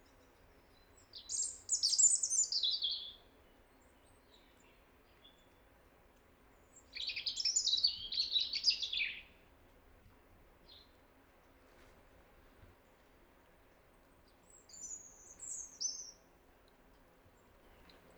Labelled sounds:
European Robin (Erithacus rubecula)
- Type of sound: song